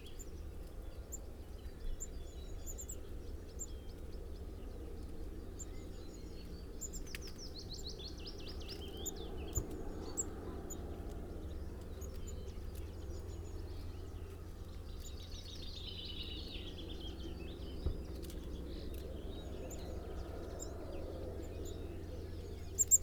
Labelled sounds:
Eurasian Blue Tit (Cyanistes caeruleus)